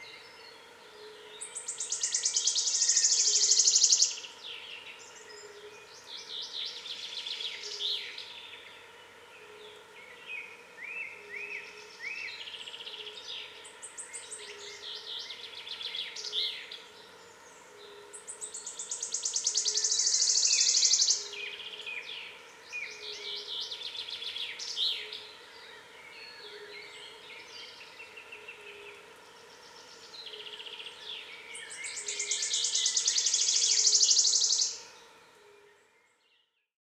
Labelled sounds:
Wood Warbler (Phylloscopus sibilatrix)
- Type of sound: song